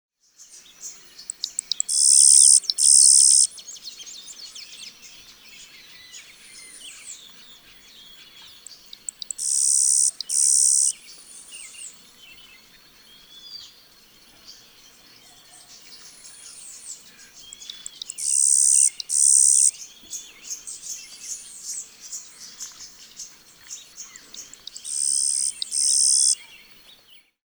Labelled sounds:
Yellow-browed Sparrow (Ammodramus aurifrons)
- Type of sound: song
- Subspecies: aurifrons
- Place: Wildsumaco, 5km NW Guagua Sumaco, Napo, Ecuador
- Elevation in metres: 1450
- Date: 2011-03-05 12:45
- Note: Natural vocalization. Recorded from roadside